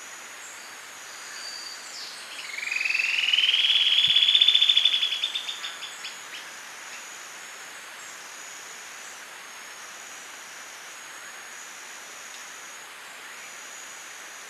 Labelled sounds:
Ceara Woodcreeper (Xiphorhynchus atlanticus)
- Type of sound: song